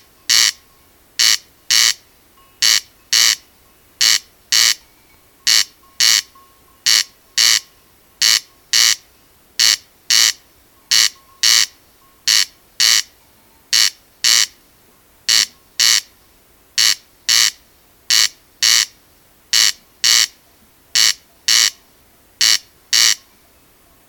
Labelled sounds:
Corn Crake (Crex crex)
- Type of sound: song